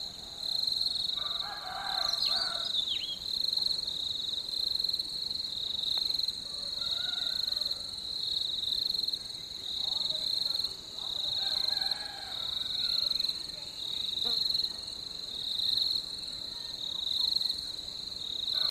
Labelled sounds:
Madagascar Wagtail (Motacilla flaviventris)
- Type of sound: song